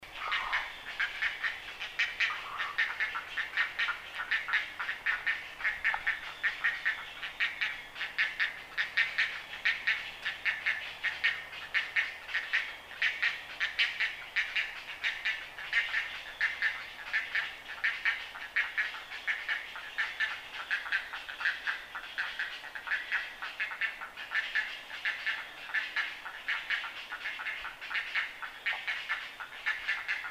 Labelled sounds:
Great Blue Heron (Ardea herodias)
- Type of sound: begging call
- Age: juvenile
- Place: Upper Hanover Township (near East Greenville), Montgomery County, Pennsylvania, United States
- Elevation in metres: 150
- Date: 2019-06-01 12:30